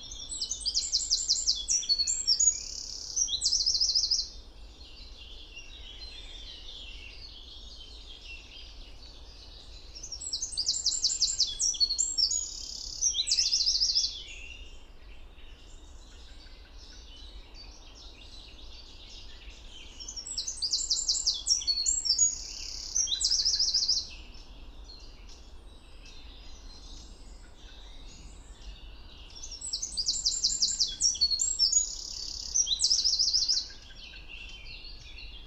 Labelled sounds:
Eurasian Wren (Troglodytes troglodytes)
- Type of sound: song